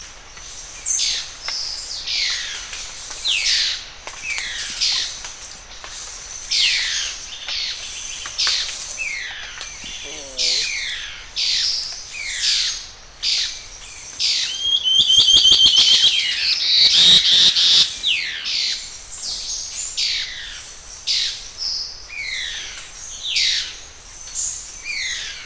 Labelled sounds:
Rufous-throated Antbird (Gymnopithys rufigula)
- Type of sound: call
- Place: Rio Grande area, Bolivar 100 -, Venezuela
- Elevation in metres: 400
- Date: 1994-02-13